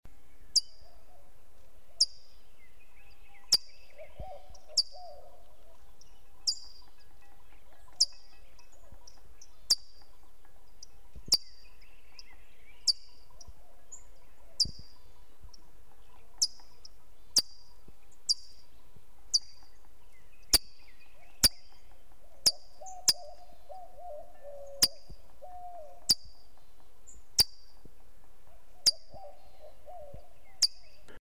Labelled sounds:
California Towhee (Melozone crissalis)
- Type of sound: call
- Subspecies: albigula
- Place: El Salto, near Todos Santos, Baja Sur, Mexico
- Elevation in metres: 400
- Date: 2007-03-15 07:15
- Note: 23° 32.67S7’ 110° 05.798’ GPS